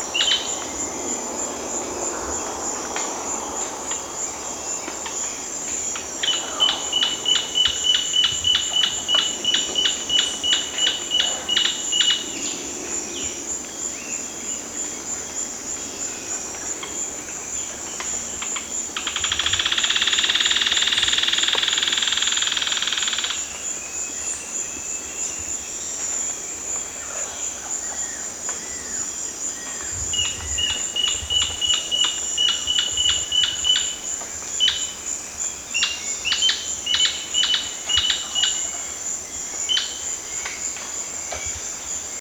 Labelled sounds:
Blue-necked Jacamar (Galbula cyanicollis)